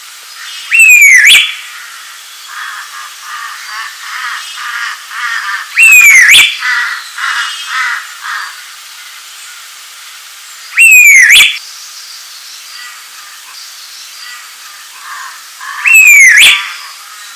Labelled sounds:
Chestnut-crowned Laughingthrush (Trochalopteron erythrocephalum)
- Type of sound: call, song
- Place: Narkanda, Shimla, Himachal Pradesh, India
- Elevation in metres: 2700
- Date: 2014-06-28 08:00